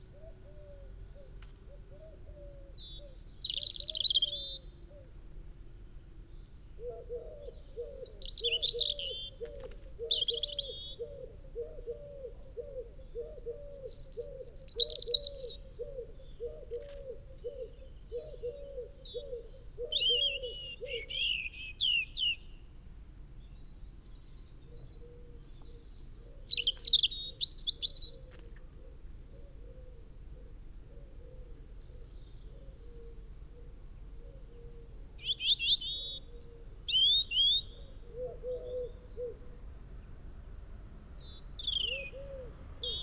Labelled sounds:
European Robin (Erithacus rubecula)
- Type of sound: song